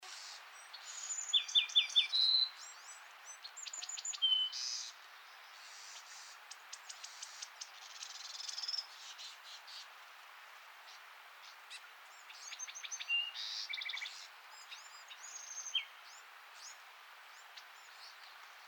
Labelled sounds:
Bewick's Wren (Thryomanes bewickii)
- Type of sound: call, song
- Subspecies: eremophilus
- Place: Haiwee Creek, Inyo County, United States
- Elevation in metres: 1600
- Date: 1995-06-25
- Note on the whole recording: individual No 2 recorded on this date